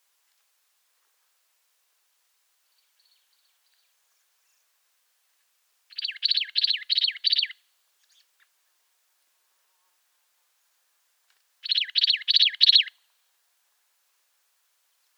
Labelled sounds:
Juniper Titmouse (Baeolophus ridgwayi)